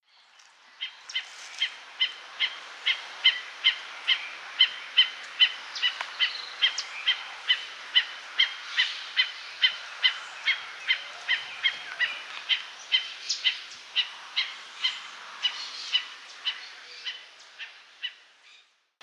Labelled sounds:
Black-necked Stilt (Himantopus mexicanus)
- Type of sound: call
- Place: Curaçao, Netherlands
- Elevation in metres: 10
- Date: 2019-05-15 06:00